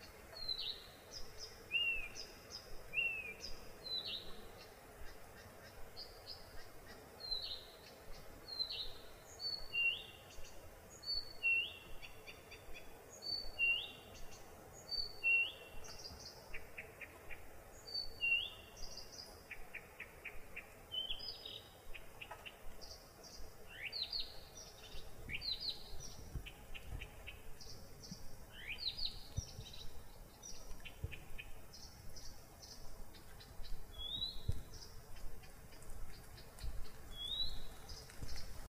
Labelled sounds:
Blyth's Reed Warbler (Acrocephalus dumetorum)
- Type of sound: song